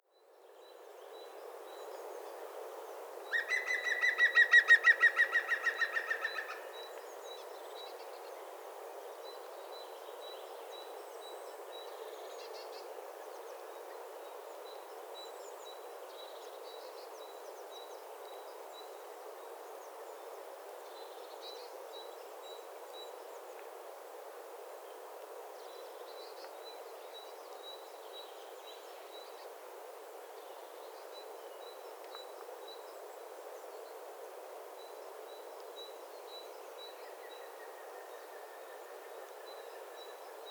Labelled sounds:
European Green Woodpecker (Picus viridis)
- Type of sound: song
- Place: Naturpark Stromberg-Heuchelberg, Baden-Württemberg, Germany
- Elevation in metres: 300
- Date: 2017-03-04 11:30
- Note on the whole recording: Field copse close to fruit orchard and vineyard